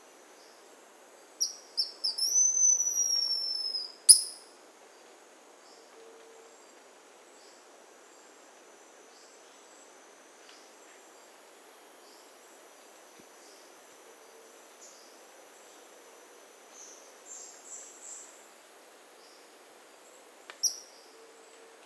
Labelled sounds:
Red-capped Manakin (Ceratopipra mentalis)
- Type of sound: song
- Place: Achiote, Colón, Panama
- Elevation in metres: 10
- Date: 2019-02-11 09:30